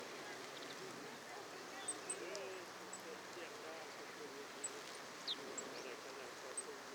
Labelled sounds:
Lapland Longspur (Calcarius lapponicus)
- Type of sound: flight call
- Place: Saint-Quentin-en-Tourmont, Somme, Hauts-de-France, France
- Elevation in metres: 10
- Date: 2020-10-17 07:30